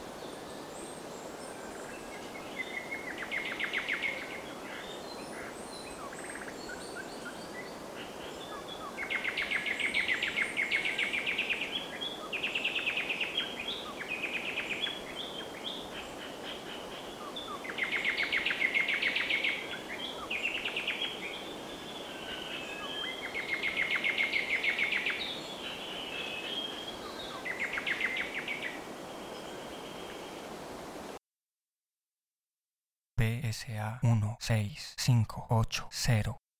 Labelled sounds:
Sepia-brown Wren (Cinnycerthia olivascens)
- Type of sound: song